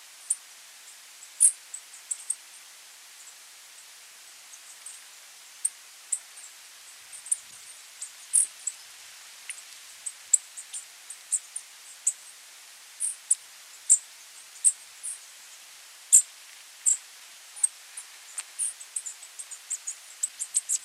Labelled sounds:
White-browed Conebill (Conirostrum ferrugineiventre)